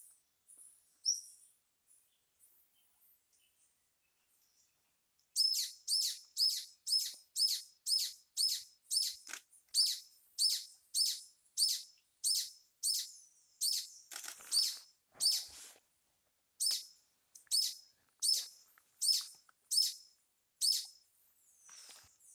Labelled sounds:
Golden-crowned Flycatcher (Myiodynastes chrysocephalus)
- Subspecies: minor
- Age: adult
- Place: Santa Rosa Bird Lodge (The Birdwatcher's House), Ecuador
- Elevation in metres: 2100
- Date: 2019-06-30 07:40